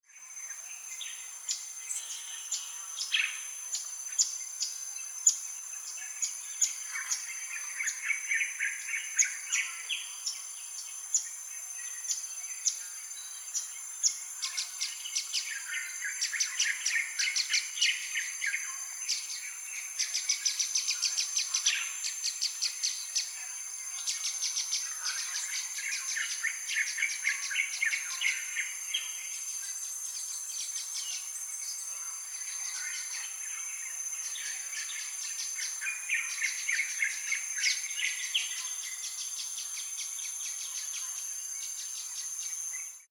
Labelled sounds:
Black-faced Prinia (Prinia melanops)
- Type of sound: call
- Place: Mubwindi trail, Ruhija, Bwindi Impenetrable Forest, Uganda
- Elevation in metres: 2200
- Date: 2015-02-27 14:15
- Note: Two or three individuals vocalizing in dense undergrowth. Habitat: primary montane forest